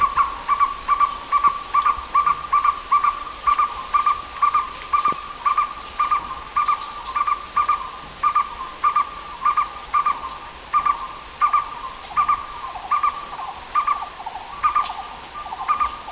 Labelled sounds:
Green-eared Barbet (Psilopogon faiostrictus)
- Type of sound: call
- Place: Nam Kading, Laos
- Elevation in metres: 500
- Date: 2015-02-03 11:00